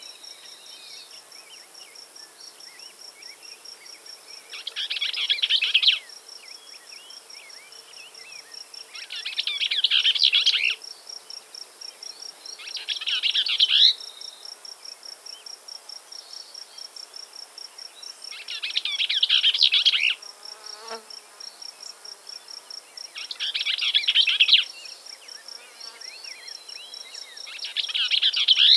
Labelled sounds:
Bell's Vireo (Vireo bellii)
- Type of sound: song